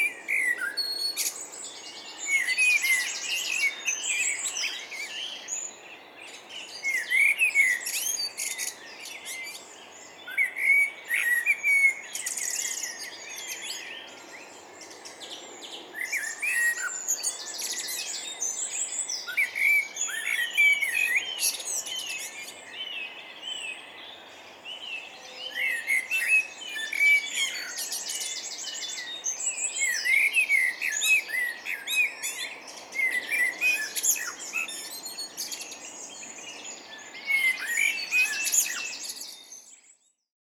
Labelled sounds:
Common Blackbird (Turdus merula)